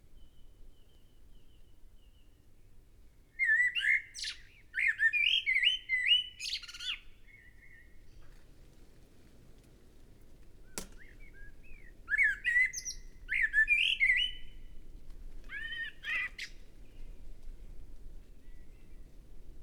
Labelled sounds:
Common Blackbird (Turdus merula)
- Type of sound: song